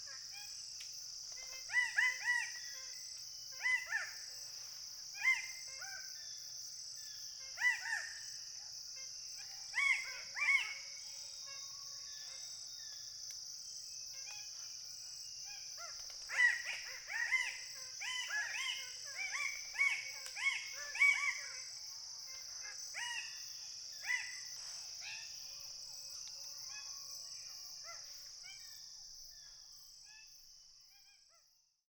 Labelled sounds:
Red Bird-of-paradise (Paradisaea rubra)
- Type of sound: song